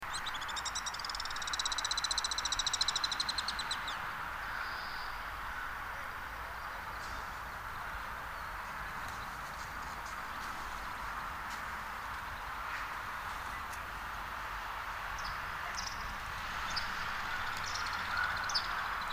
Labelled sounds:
Alpine Swift (Tachymarptis melba)
- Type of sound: song, song in flight
- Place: Esparreguera, Catalonia, Spain
- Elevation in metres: 240
- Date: 2016-09-30 19:49
- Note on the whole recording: 0:15 Motacilla alba flight call